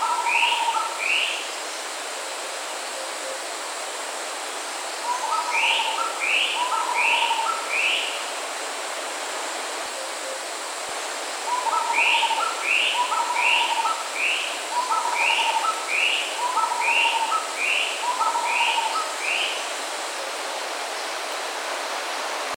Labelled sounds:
Javan Scimitar Babbler (Pomatorhinus montanus)
- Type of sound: song